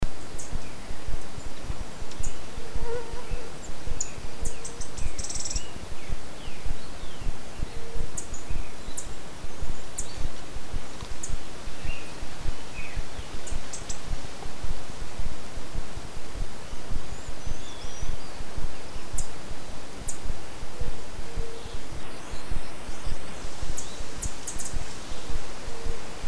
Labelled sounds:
Hooded Tanager (Nemosia pileata)
- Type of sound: call
- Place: Establecimiento Los Picazos, Tres Marias, Formosa, Argentina
- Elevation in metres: 60
- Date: 2013-10-05 11:00
- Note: A pair calling at tree top while foraging